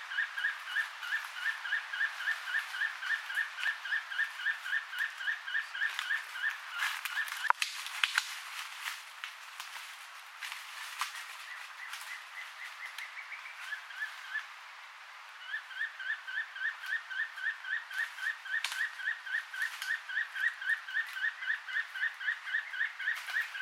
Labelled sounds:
Spotted Puffbird (Bucco tamatia)
- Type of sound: song